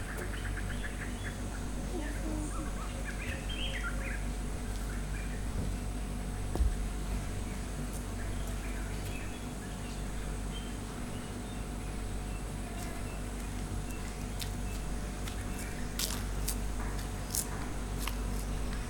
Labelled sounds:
Little Greenbul (Eurillas virens)
- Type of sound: song